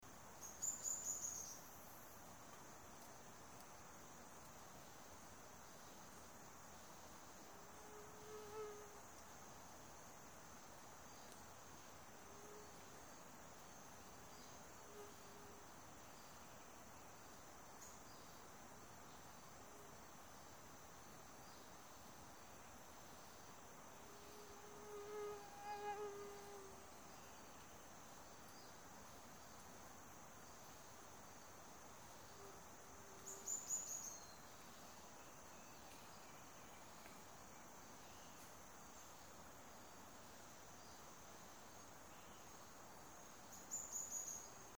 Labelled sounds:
Crested Spinetail (Cranioleuca subcristata)
- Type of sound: song
- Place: Hacienda Guáquira, San Felipe, Yaracuy, Venezuela
- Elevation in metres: 130
- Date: 2016-11-17 09:12